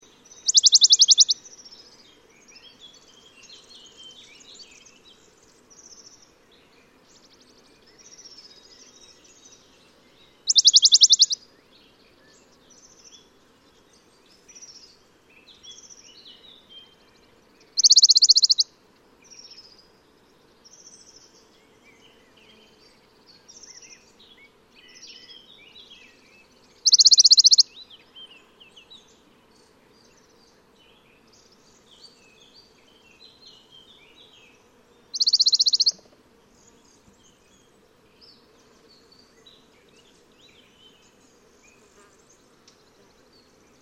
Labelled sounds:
Western Bonelli's Warbler (Phylloscopus bonelli)
- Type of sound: song
- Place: L'Anoia (near Veciana), Catalunya, Spain
- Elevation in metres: 480
- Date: 2021-04-13 11:30